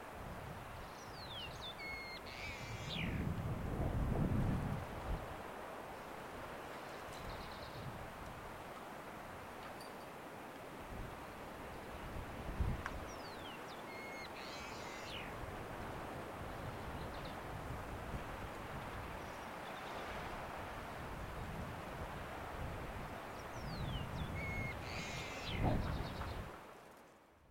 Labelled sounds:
Long-tailed Meadowlark (Leistes loyca)
- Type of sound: song
- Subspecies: loyca
- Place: Estancia Nahuel Huapi, Bariloche, Río Negro, Argentina
- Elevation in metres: 950
- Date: 2017-12-03 11:00